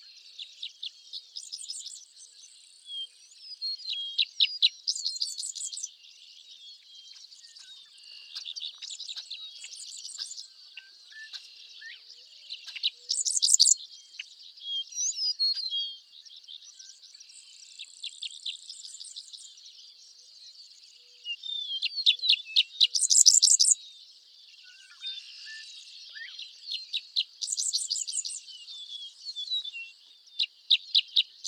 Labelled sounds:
Dickcissel (Spiza americana)
- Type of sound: dawn song